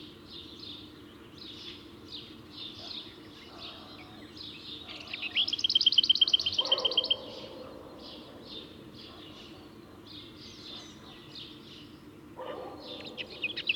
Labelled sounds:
Lesser Whitethroat (Curruca curruca)
- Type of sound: song